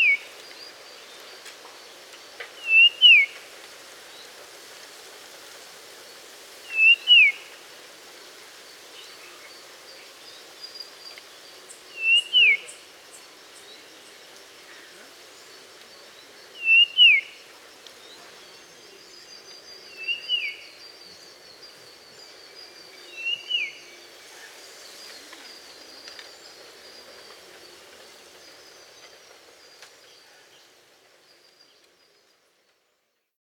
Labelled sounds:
Common Iora (Aegithina tiphia)
- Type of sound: song